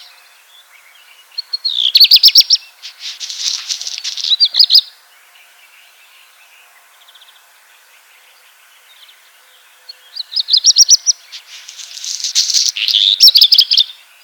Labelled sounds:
Black Redstart (Phoenicurus ochruros)
- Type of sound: song